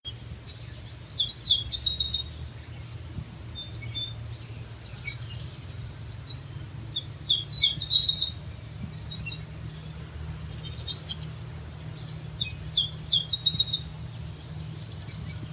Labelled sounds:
Dickcissel (Spiza americana)
- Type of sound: song
- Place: Ohio (near New Franklin), Summit County, Ohio, United States
- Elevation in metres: 300
- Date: 2017-07-03 07:30